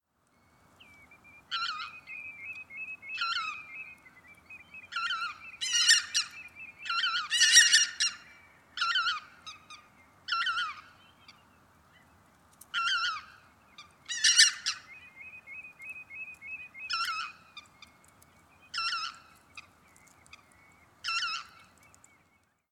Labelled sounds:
Lesser White-fronted Goose (Anser erythropus)
- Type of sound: call
- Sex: female, male
- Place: Ammarnas, Swedish Lapland, Sweden
- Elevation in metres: 420
- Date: 2020-05-31 20:30